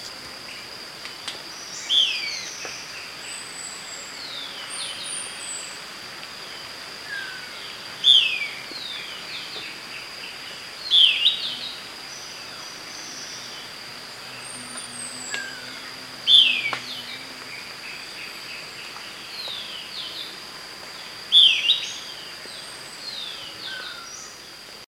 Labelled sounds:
Euler's Flycatcher (Lathrotriccus euleri)
- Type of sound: dawn song